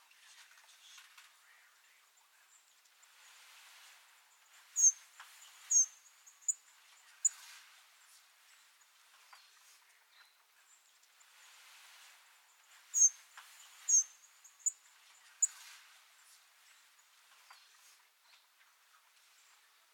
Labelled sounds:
Pallas's Rosefinch (Carpodacus roseus)
- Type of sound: call
- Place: Yamanochi, Shimotakai District, Nagano, Japan
- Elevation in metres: 1500
- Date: 2024-03-04 10:30